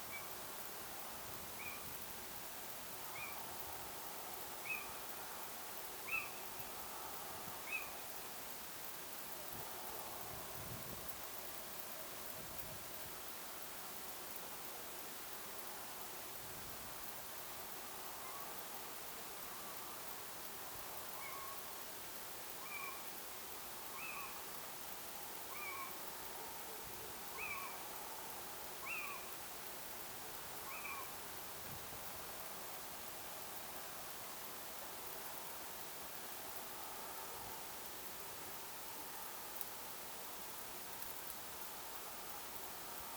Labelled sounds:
Little Owl (Athene noctua)
- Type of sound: call, song
- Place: Villepreux, Yvelines, Île-de-France, France
- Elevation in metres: 80
- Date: 2020-03-23 00:00